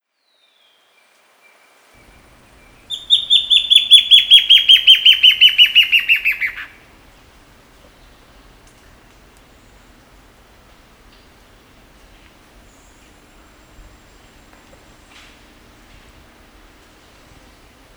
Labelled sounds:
Ash-breasted Antbird (Myrmoborus lugubris)
- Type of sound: song
- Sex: male
- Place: Anavilhanas NP, Novo Airão, Amazonas, Brazil
- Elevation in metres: 10
- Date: 2019-04-02 09:34
- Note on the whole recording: Igapo forest, low level